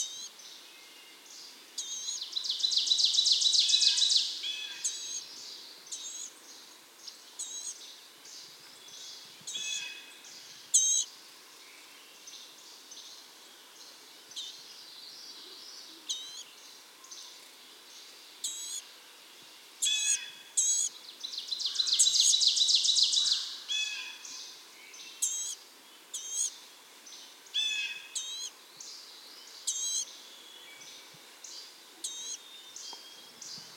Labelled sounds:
Blue-grey Gnatcatcher (Polioptila caerulea)
- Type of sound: song